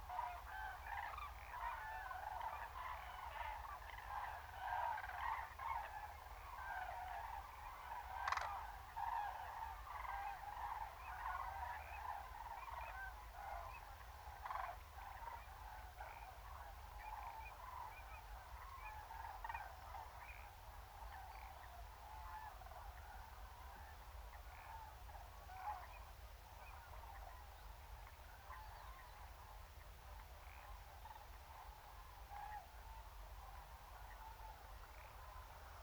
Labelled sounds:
Common Crane (Grus grus)
- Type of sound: flight call